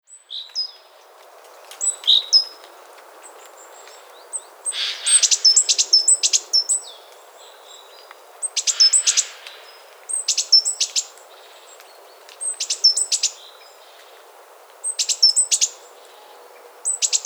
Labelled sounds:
Great Tit (Parus major)
- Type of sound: call
- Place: Walheim, Baden-Württemberg, Germany
- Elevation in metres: 280
- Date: 2015-01-20